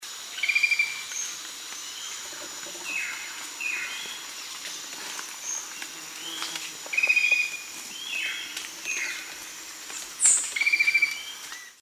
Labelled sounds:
Zimmer's Tody-Tyrant (Hemitriccus minimus)
- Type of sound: song
- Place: Cristalino Jungle Lodge, MT, Brazil
- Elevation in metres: 250
- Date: 2000-09-12 08:08
- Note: Palmeiras trail. Transitional, riverside forest - a different individual from the one in XC312879